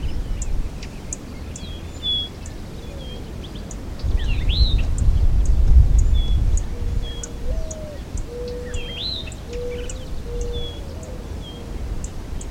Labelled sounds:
White-eyed Vireo (Vireo griseus)
- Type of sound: song